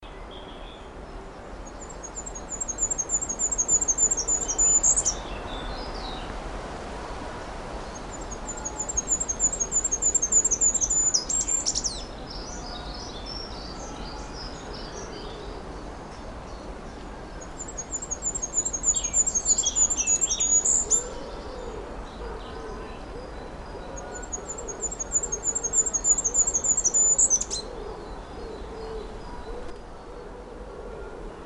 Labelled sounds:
Goldcrest (Regulus regulus)
- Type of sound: song
- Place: Bruinbos, Munte, Oost--Vlaanderen, Belgium
- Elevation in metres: 40
- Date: 2016-04-17 13:09